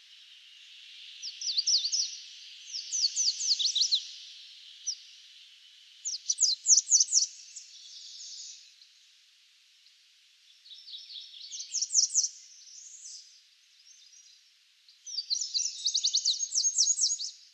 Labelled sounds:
American Redstart (Setophaga ruticilla)
- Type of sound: song